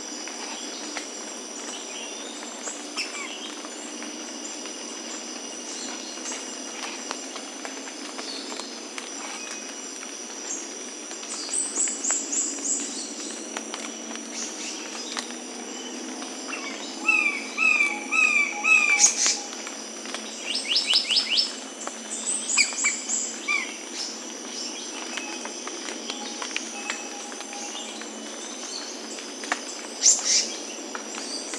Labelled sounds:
Checker-throated Woodpecker (Chrysophlegma mentale)
- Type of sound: call, song
- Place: Johor, Panti Forest Reserve, Bunker Trail, c.1km, Malaysia
- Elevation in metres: 30
- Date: 2012-12-03 07:20
- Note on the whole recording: Mostly calls, but one song phrase on this cut at about 28 seconds. Three birds feeding in Macaranga trees